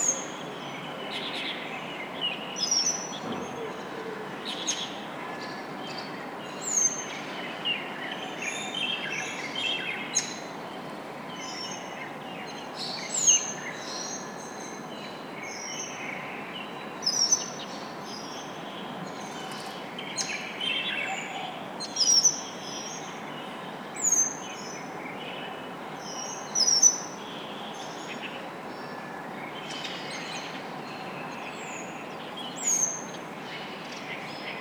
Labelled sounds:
Chinese Blackbird (Turdus mandarinus)